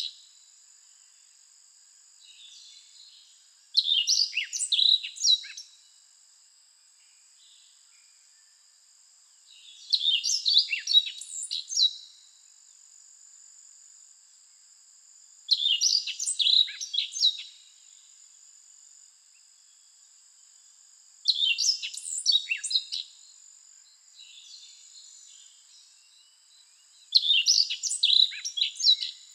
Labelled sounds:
Orange-billed Nightingale-Thrush (Catharus aurantiirostris)
- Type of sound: song